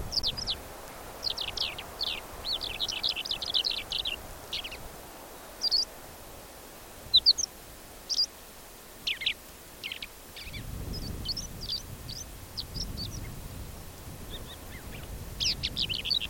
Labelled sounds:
Asian Short-toed Lark (Alaudala cheleensis)
- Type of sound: song